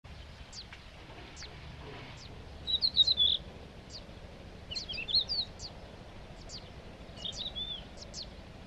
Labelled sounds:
Crested Lark (Galerida cristata)
- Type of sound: flight call
- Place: sidi moussa-oualidia, el jadida, marruecos, Morocco
- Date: 2017-06-20